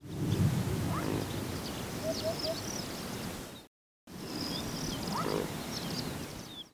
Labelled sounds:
Mute Swan (Cygnus olor)
- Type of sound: call
- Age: adult
- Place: Açude da Apariça, Castro Verde, Beja District, Portugal
- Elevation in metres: 170
- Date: 2023-02-26 12:33